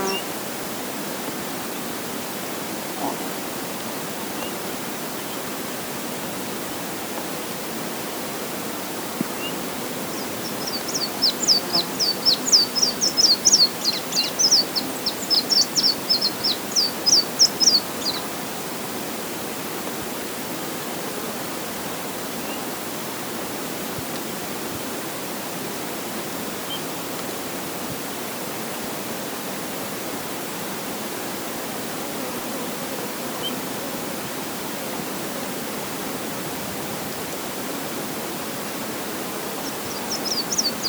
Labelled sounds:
Moustached Flowerpiercer (Diglossa mystacalis)
- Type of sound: song